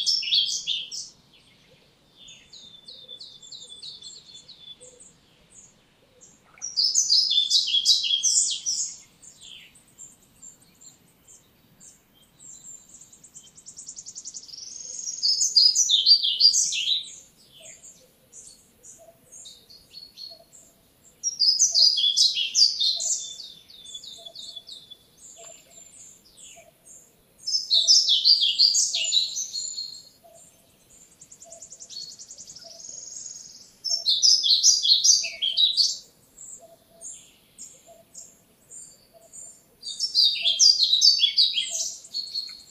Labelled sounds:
European Pied Flycatcher (Ficedula hypoleuca)
- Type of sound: song